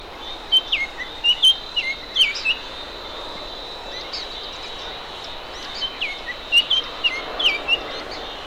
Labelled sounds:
Yellow Oriole (Icterus nigrogularis)
- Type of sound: song
- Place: Posada Puente de Piedra, Falcon, Venezuela
- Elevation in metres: 0
- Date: 1997-07-05 09:00
- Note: ID certainty 100%. (Archiv. tape 60 side B track 18 seq. C)